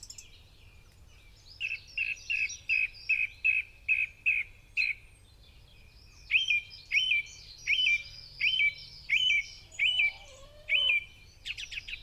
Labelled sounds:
Song Thrush (Turdus philomelos)
- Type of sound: song